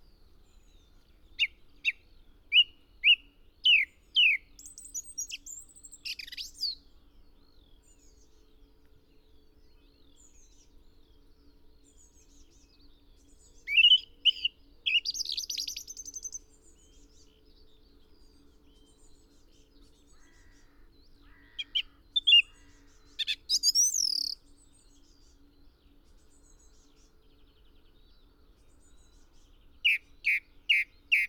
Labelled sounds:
Song Thrush (Turdus philomelos)
- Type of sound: song